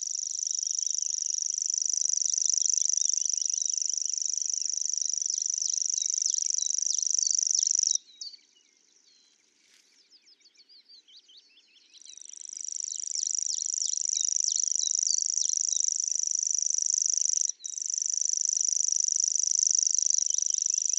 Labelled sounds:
Common Grasshopper Warbler (Locustella naevia)
- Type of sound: song